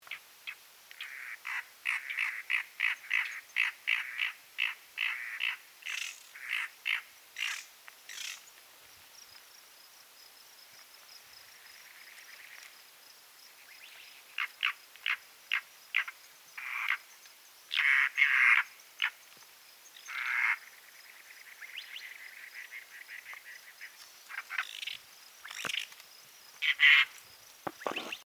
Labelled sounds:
Cactus Wren (Campylorhynchus brunneicapillus)
- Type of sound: call
- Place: Mammoth, Pinal County, Arizona, United States
- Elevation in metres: 700
- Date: 2019-07-28 06:00
- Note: About 20m away in Sonoran desert. At least four individuals making different calls